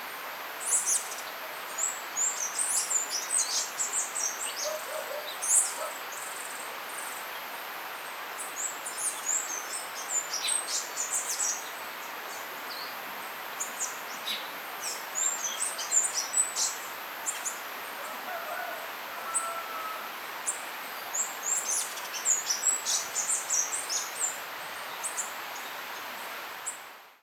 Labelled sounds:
Dusky-faced Tanager (Mitrospingus cassinii)
- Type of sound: song